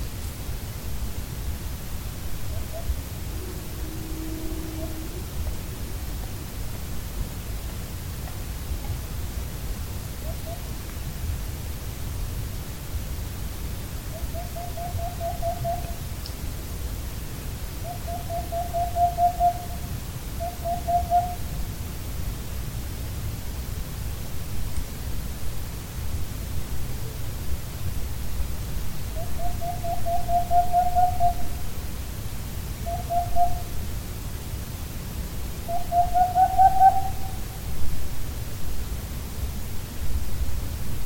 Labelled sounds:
Boreal Owl (Aegolius funereus)